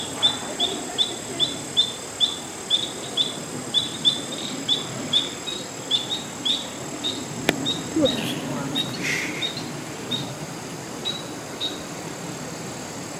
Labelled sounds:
Spring Peeper (Pseudacris crucifer)
- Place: Merrimac, Sauk County, Wisconsin, United States
- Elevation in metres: 260
- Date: 2019-09-19 11:30